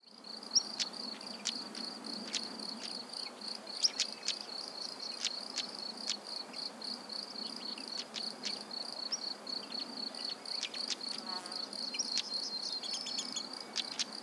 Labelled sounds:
European Stonechat (Saxicola rubicola)
- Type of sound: alarm call
- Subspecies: rubicola
- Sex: male
- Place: Andelat, Cantal, Auvergne-Rhône-Alpes, France
- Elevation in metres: 850
- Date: 2016-06-22 20:55